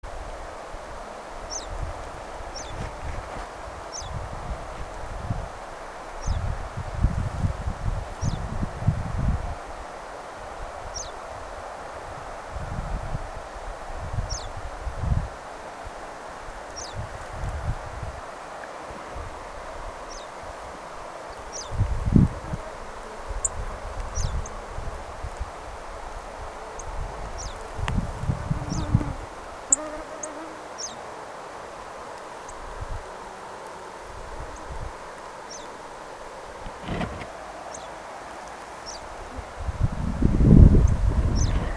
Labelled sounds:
Pallas's Reed Bunting (Emberiza pallasi)
- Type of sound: alarm call
- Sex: female
- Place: Momskiy Natsional'nyy Ulus, Sakha Republic, Russian Federation
- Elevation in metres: 1200
- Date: 2021-07-04 10:00